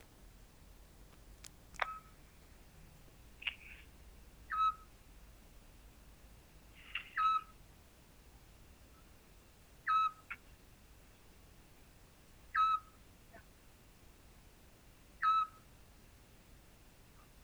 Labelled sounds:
Eurasian Scops Owl (Otus scops)
- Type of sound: call
- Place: Cecina, Livorno, Tuscany, Italy
- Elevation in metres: 110
- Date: 2012-09-10 22:00
- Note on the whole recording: I recorded the sound in a camping place with many trees. The camping place was located in a mostly agricultural area with some small forests. The bird was calling for quite some time. Rather loud, probably from a tree next to our tent. The bird was certainly not flying, as you can hear by the constant sound level